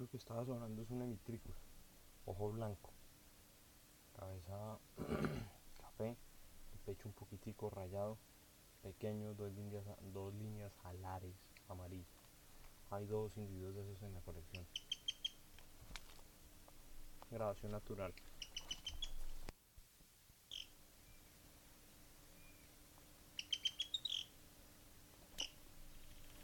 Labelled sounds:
Pearly-vented Tody-Tyrant (Hemitriccus margaritaceiventer)